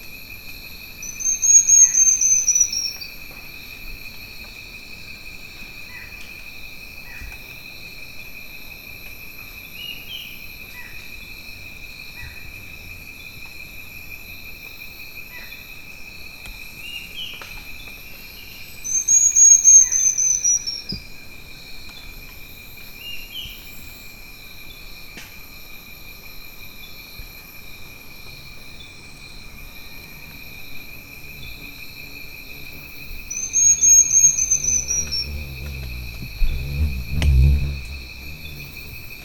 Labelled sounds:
Rio Madeira Stipplethroat (Epinecrophylla amazonica)
- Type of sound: song